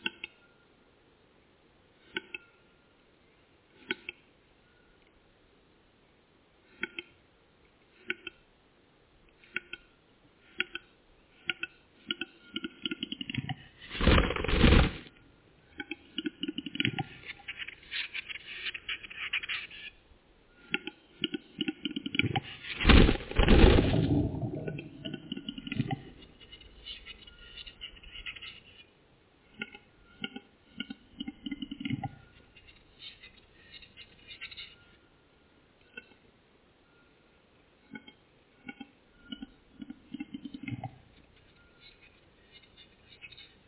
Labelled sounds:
Western Capercaillie (Tetrao urogallus)
- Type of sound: song